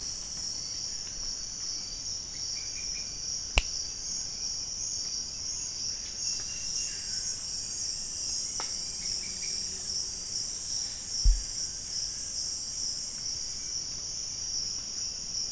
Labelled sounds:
Pelzeln's Tody-Tyrant (Hemitriccus inornatus)
- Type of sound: song
- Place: Brazil
- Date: 2009-04-17